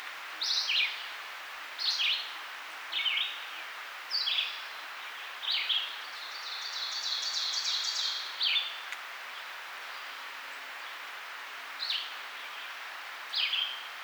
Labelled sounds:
Red-eyed Vireo (Vireo olivaceus)
- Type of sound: song
- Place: GWNF, Crisman Hollow Rd, Page County, Virginia, United States
- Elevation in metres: 550
- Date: 2023-05-11 14:10